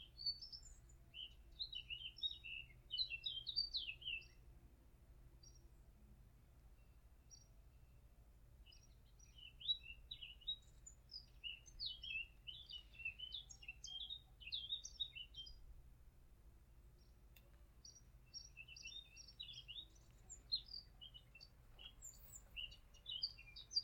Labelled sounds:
Eurasian Blackcap (Sylvia atricapilla)
- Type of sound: song